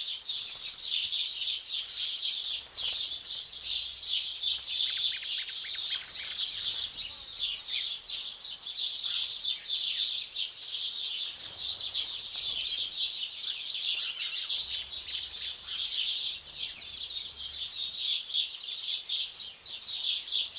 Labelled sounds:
House Sparrow (Passer domesticus)